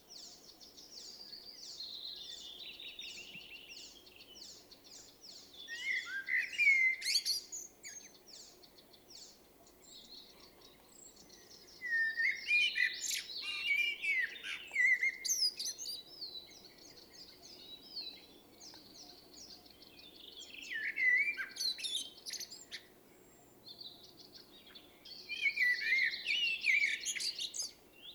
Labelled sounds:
Common Blackbird (Turdus merula)
- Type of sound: song